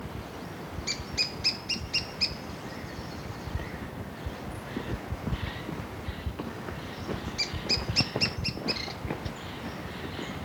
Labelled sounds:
Plumbeous-crowned Tyrannulet (Phyllomyias plumbeiceps)
- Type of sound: song
- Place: Abra Patricia, Amazonas, Peru
- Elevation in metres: 2000